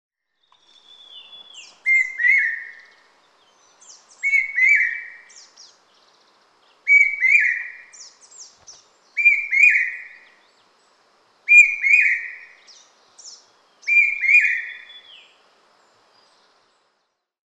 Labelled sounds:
Large Hawk-Cuckoo (Hierococcyx sparverioides)
- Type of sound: song
- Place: NW of Pangot, Uttarakhand, India
- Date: 2019-04-13 07:30